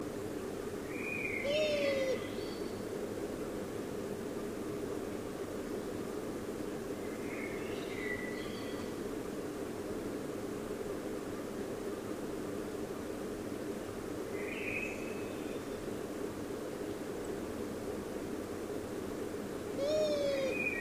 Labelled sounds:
Long-eared Owl (Asio otus)
- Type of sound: call
- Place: Driel, Overbetuwe, Gelderland, Netherlands
- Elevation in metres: 10
- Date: 2018-04-29 04:55